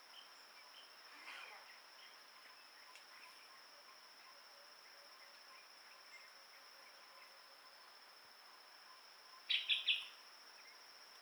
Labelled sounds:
Yellow-whiskered Greenbul (Eurillas latirostris)
- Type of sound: song